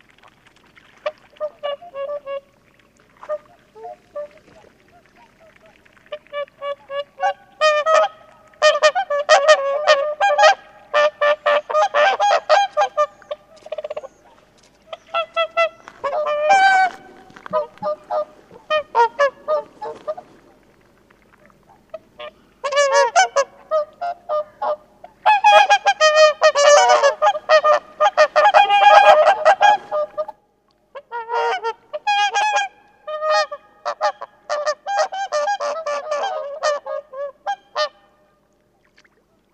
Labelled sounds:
Whooper Swan (Cygnus cygnus)